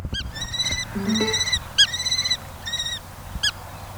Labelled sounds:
Aplomado Falcon (Falco femoralis)
- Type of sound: flight call
- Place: Casablanca, Valparaiso, Valparaíso, Chile
- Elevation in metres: 10
- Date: 2023-01-08 09:00